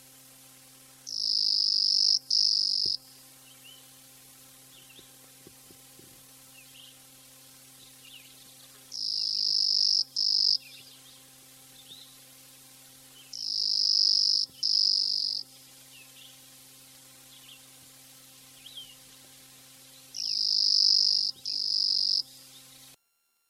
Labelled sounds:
Clay-colored Sparrow (Spizella pallida)
- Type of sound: song